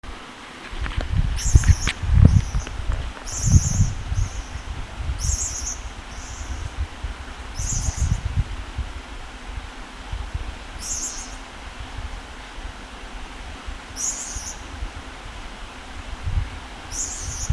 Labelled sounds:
Ultramarine Lorikeet (Vini ultramarina)
- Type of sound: call, song
- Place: Vaipaee, Ua Huka, Marquesas Is., French Polynesia, France
- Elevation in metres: 100
- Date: 2011-02-11 15:00